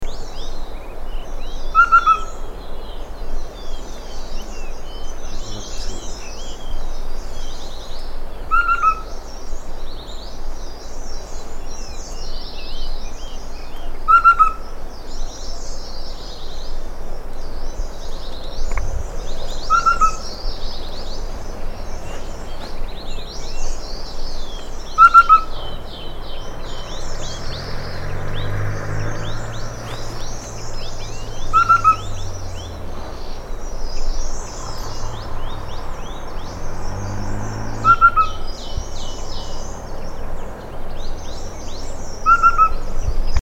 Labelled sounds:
Streak-breasted Scimitar Babbler (Pomatorhinus ruficollis)
- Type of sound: song
- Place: just north of Dirang, Arunachal Pradesh, India
- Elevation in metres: 2600
- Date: 2012-04-21 06:20